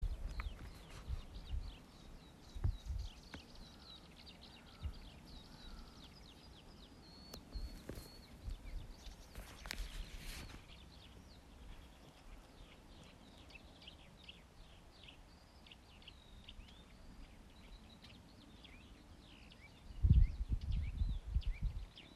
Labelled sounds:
Marsh Warbler (Acrocephalus palustris)
- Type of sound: song
- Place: Strängnäs Municipality, Södermanlands län, Sweden
- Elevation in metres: 10
- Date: 2019-07-04 06:40